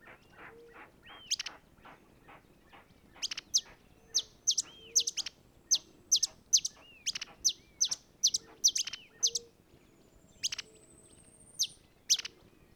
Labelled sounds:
White-throated Tyrannulet (Mecocerculus leucophrys)
- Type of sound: dawn song